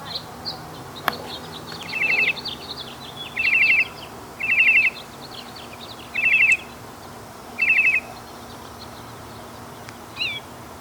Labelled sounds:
Northern Mockingbird (Mimus polyglottos)
- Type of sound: song
- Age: adult
- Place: Aliso Summit Trail (near Laguna Niguel), Orange County, California, United States
- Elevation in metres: 240
- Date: 2021-03-18 10:30